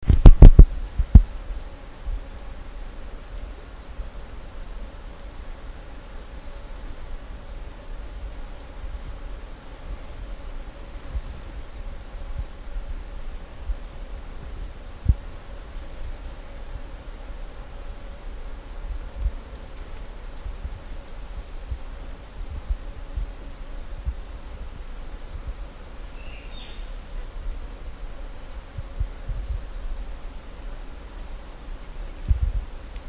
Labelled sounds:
Sulawesi Bush Warbler (Locustella castanea)
- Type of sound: song
- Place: Gunung Rorekautimbu, Central Sulawesi, Indonesia
- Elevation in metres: 2200
- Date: 2009-12-07